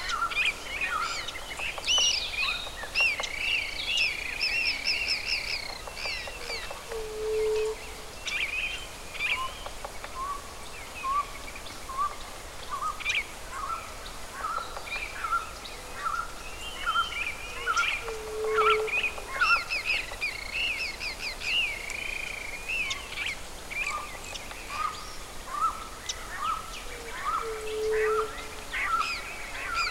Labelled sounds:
Long-tailed Wood Partridge (Dendrortyx macroura)
- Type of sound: song